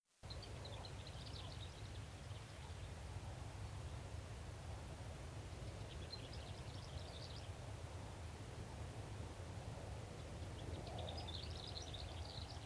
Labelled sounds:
Mediterranean Short-toed Lark (Alaudala rufescens)
- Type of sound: song
- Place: Alt Segura (near Cieza), Murcia, Región de Murcia, Spain
- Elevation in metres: 360
- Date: 2020-02-23 09:30